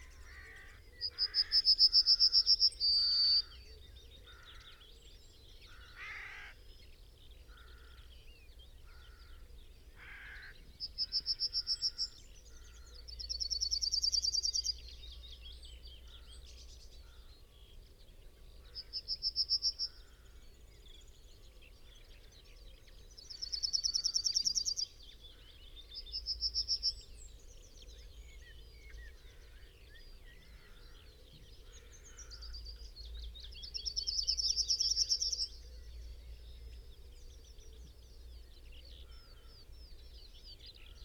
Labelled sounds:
Yellowhammer (Emberiza citrinella)
- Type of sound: song